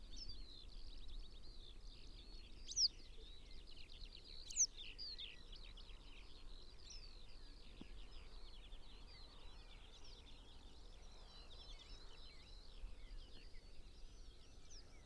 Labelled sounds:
Western Yellow Wagtail (Motacilla flava)
- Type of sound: call, flight call
- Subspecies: flavissima
- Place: Ryedale District (near West Lutton), North Yorkshire, England, United Kingdom
- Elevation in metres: 110
- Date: 2023-06-27 06:19